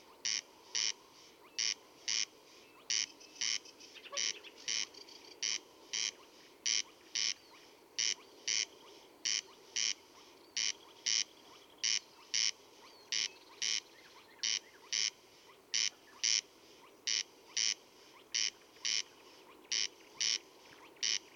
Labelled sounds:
Corn Crake (Crex crex)
- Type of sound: song